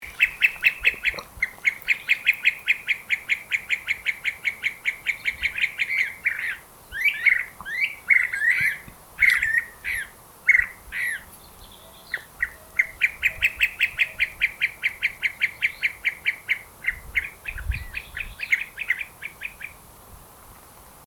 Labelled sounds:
Brown-crested Flycatcher (Myiarchus tyrannulus)
- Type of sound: call
- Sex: female, male
- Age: adult
- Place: Waterman Creek, Yavapai County, Arizona, United States
- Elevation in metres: 1000
- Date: 2022-05-16 07:30
- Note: About 10m away in desert riparian. Apparent pair